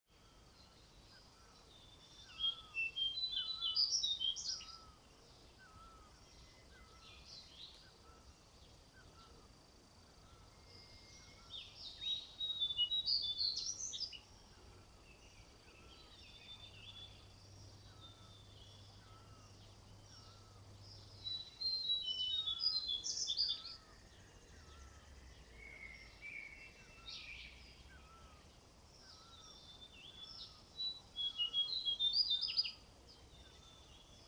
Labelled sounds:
Lesser Shortwing (Brachypteryx leucophris)
- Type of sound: call, song
- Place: Algarah, Darjeeling, West Bengal, India
- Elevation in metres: 1900
- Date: 2017-05-14 07:04
- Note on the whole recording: ID not 100% as the bird was unseen